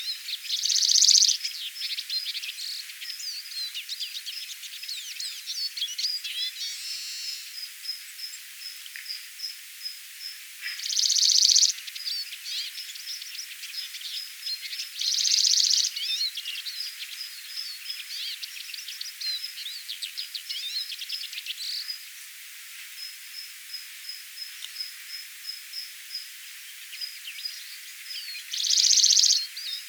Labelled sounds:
Lesser Redpoll (Acanthis cabaret)
- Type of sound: Song
- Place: Kreuzeck, Garmisch-Patenkirchen, Bayern., Germany
- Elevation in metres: 1700
- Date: 2010-06-06